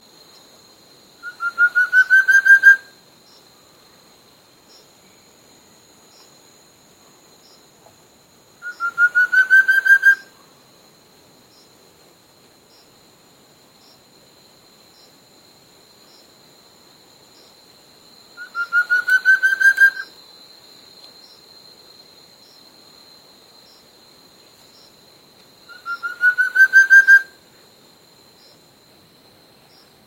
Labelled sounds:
Thicket Antpitta (Hylopezus dives)
- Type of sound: song
- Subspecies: barbacoae
- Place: Dabeiba, Antioquia, Colombia
- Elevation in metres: 500
- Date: 2015-07-24 07:00